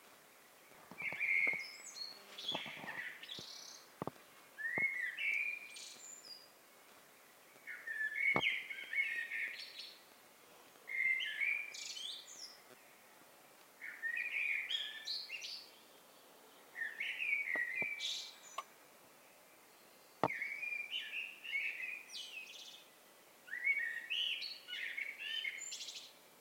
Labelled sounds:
Common Blackbird (Turdus merula)
- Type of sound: song
- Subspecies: merula
- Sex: male
- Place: IJsselstein, IJsselstein, Utrecht, Netherlands
- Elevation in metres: 0
- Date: 2020-03-07 07:15